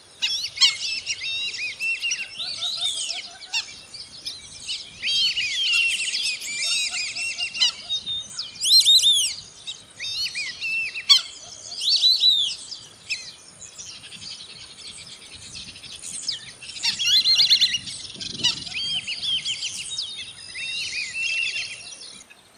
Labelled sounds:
Black-bellied Whistling Duck (Dendrocygna autumnalis)
- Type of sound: alarm call, song
- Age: adult
- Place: Setor Samambaia, mata seca, perto da UFG-Agronomia, Goiânia-Goiás, Brazil
- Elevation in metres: 750
- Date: 2021-12-08 8:03